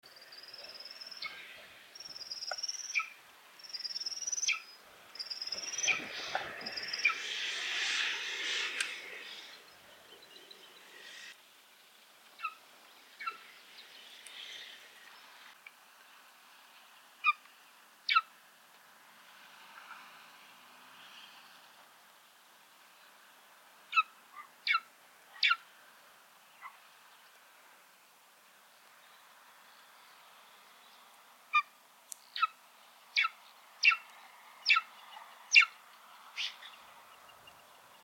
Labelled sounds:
Tawny Eagle (Aquila rapax)
- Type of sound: begging call
- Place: Kgalagadi Transfrontier Park, Northern Cape, South Africa
- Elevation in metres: 900
- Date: 2018-12-18 07:18